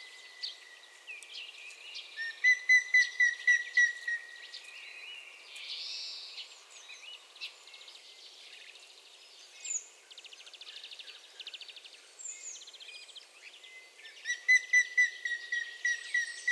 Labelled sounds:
Grey-headed Woodpecker (Picus canus)
- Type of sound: song